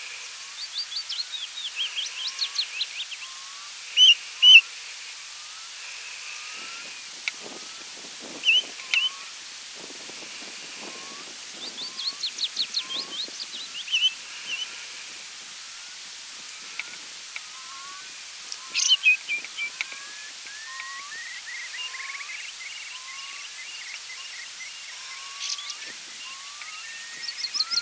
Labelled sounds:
Ring Ouzel (Turdus torquatus)
- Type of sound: song